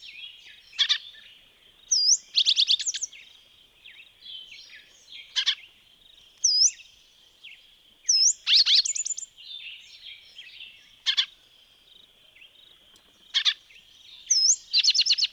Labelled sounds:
Oaxaca Sparrow (Aimophila notosticta)
- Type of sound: dawn song